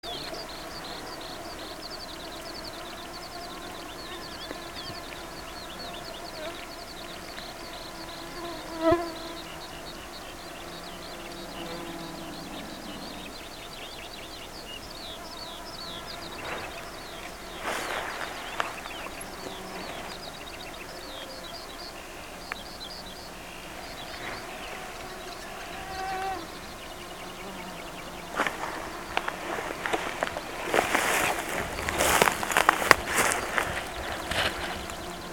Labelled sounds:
Eurasian Skylark (Alauda arvensis)
- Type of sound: song
- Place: Khonuu, Momskiy Natsional'nyy Ulus, Respublika Sakha (Yakutiya), Russian Federation
- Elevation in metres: 200
- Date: 2021-06-05 08:30